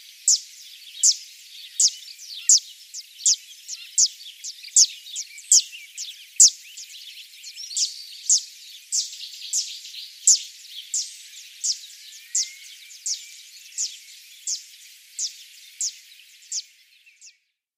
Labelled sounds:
Zitting Cisticola (Cisticola juncidis)
- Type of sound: song
- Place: Alcochete, Alcochete, Setúbal, Portugal
- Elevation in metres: 10
- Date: 2016-04-17 10:00